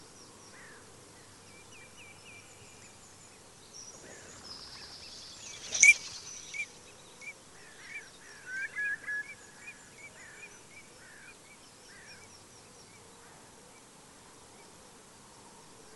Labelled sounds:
Eurasian Teal (Anas crecca)
- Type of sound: flight call
- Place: Saleen Creek, County Cork, Ireland
- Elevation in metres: 0
- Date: 2022-04-03 22:00